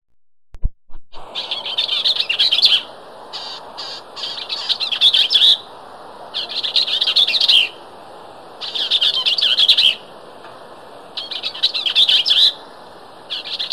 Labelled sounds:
Bell's Vireo (Vireo bellii)
- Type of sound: song
- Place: Garner State Park, Uvalde Co., Texas, United States
- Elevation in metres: 420
- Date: 2002-05-05 09:00